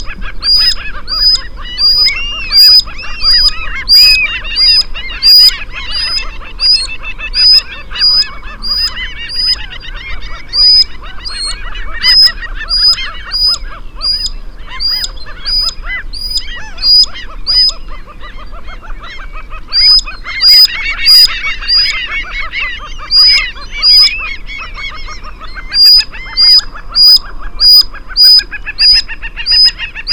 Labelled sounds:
Common Sandpiper (Actitis hypoleucos)